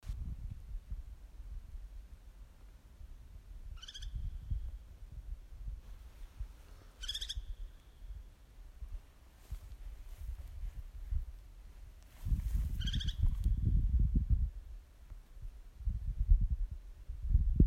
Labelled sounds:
Northern Hawk-Owl (Surnia ulula)
- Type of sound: alarm call
- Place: Visteby, Uppsala, Uppsala län, Sweden
- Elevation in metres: 30
- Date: 2019-12-22 15:19
- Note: Attacked a great grey owl